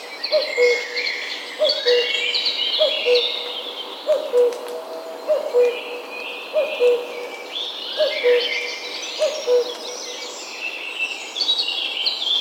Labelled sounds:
Common Cuckoo (Cuculus canorus)
- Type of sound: song